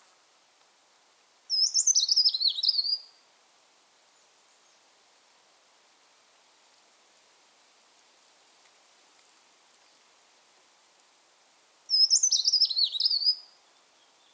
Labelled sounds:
Scaly-breasted Cupwing (Pnoepyga albiventer)
- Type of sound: song